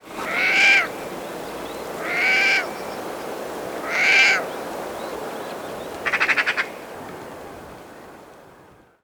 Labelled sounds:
Short-eared Owl (Asio flammeus)
- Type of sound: alarm call
- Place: Säräisniemi, Vaala, Kainuu, Finland
- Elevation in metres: 130
- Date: 2022-05-24 07:28
- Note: Chasing Western Marsh Harrier and alarming